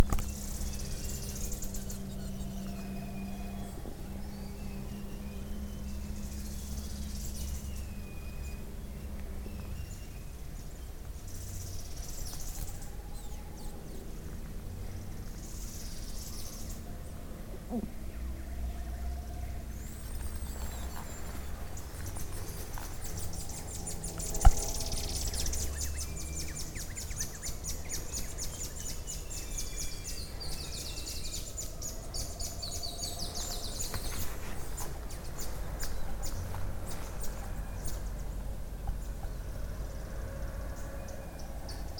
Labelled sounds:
Superciliaried Hemispingus (Thlypopsis superciliaris)
- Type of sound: song
- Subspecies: nigrifrons
- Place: Manantial track, Cerro Blanco Reserve, 8km WSW Otavalo, Imbabura Province, Ecuador
- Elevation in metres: 3200
- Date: 2016-12-01 07:00